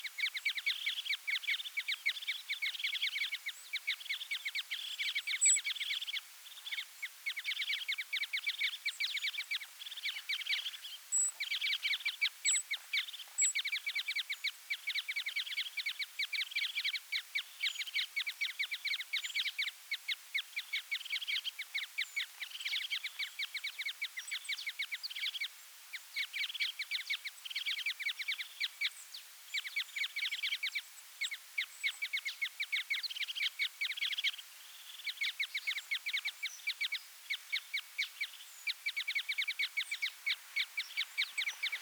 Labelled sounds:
Red Crossbill (Loxia curvirostra)
- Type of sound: alarm call, call
- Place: Bellefontaine, Jura, Bourgogne-Franche-Comté, France
- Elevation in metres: 1200
- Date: 2021-01-01 08:00